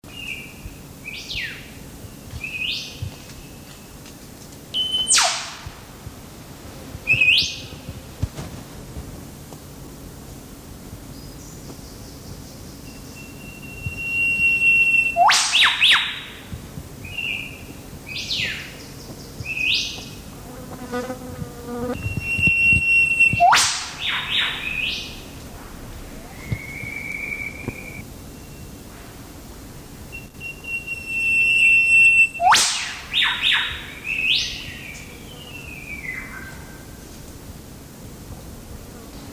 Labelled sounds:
Eastern Whipbird (Psophodes olivaceus)
- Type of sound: call, song
- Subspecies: olivaceus
- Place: Lamington National Park (near O'reilly), Queensland, Australia
- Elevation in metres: 900
- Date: 1989-10-10 10:00